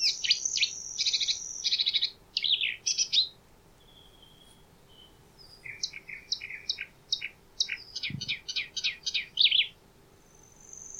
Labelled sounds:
Marsh Warbler (Acrocephalus palustris)
- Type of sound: song